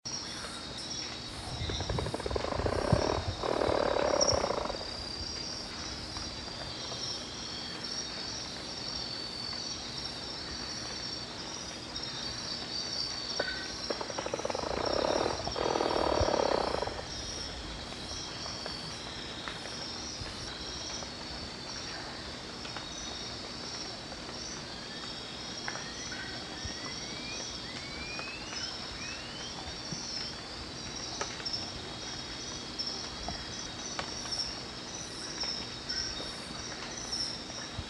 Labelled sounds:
Red-throated Piping Guan (Pipile cujubi)
- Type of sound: call, song
- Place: Reserva Biológica do Jarú, Ji-Paraná, Rondônia, Brazil
- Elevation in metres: 250
- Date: 2006-09-11 5:00
- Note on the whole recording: DCB 547-8, natural and after play-back